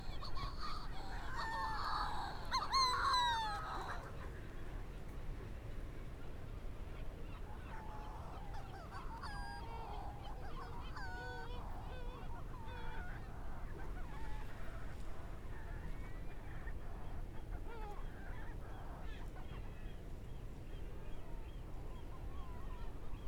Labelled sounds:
Manx Shearwater (Puffinus puffinus)
- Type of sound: call
- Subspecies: puffinus
- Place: Marloes and St. Brides, Pembrokeshire, Wales, United Kingdom
- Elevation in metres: 30
- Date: 2016-05-20 23:56